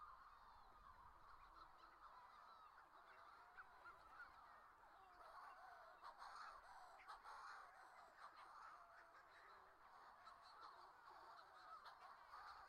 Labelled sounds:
Manx Shearwater (Puffinus puffinus)